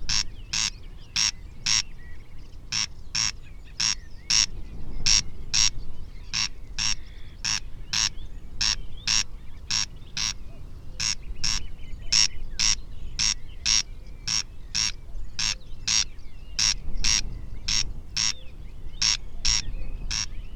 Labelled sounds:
Corn Crake (Crex crex)
- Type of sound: song